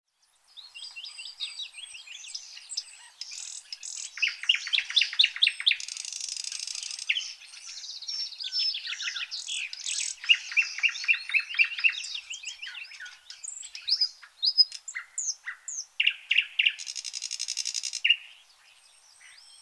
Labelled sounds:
Thrush Nightingale (Luscinia luscinia)
- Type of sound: song
- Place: Hornborgasjön, Västra Götalands län, Sweden
- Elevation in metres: 120
- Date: 1966-05-10 00:00